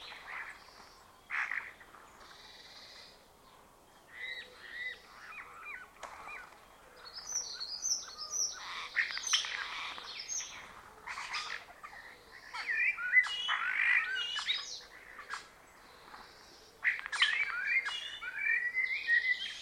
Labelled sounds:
Common Starling (Sturnus vulgaris)
- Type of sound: song